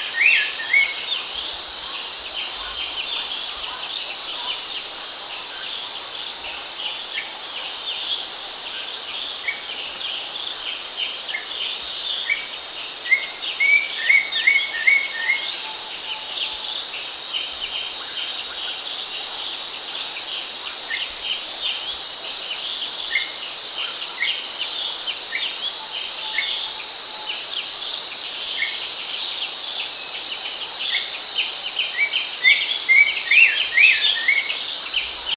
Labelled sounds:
Long-billed Bernieria (Bernieria madagascariensis)